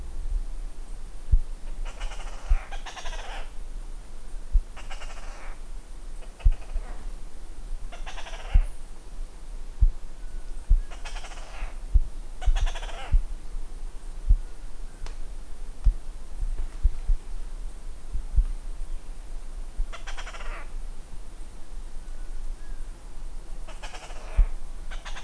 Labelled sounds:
Squirrel Cuckoo (Piaya cayana)
- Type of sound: Courtship
- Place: Reserva Geobotánico Pululahua, Pichincha, Ecuador
- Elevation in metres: 2300
- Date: 2022-12-05 07:47